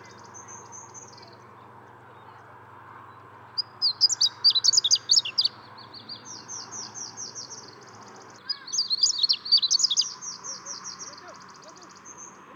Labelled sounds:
Souimanga Sunbird (Cinnyris sovimanga)
- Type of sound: song
- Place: Zombitse NP, Toliara Prov., Madagascar
- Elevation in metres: 800
- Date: 2015-11-03 17:20